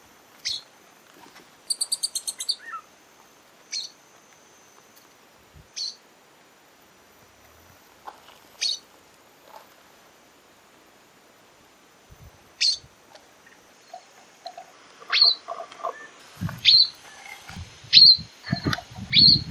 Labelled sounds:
Restinga Tyrannulet (Phylloscartes kronei)